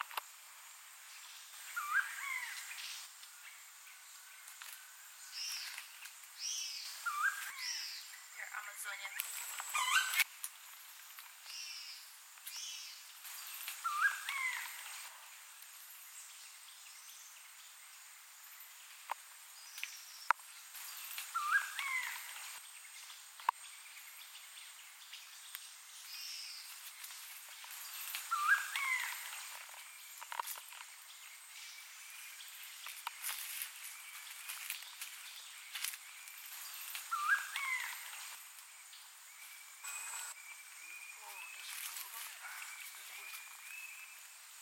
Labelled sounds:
Waved Woodpecker (Celeus undatus)
- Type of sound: call
- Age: adult
- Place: Potaro-Siparuni, Guyana
- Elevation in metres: 50
- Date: 2020-01-22 16:50
- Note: Calls from single individual on Woodcrepper trail, about 400 meters from main lodge